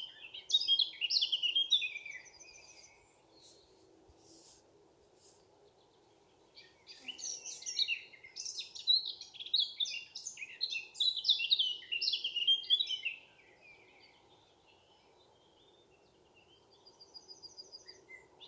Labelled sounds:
Eurasian Blackcap (Sylvia atricapilla)
- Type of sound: song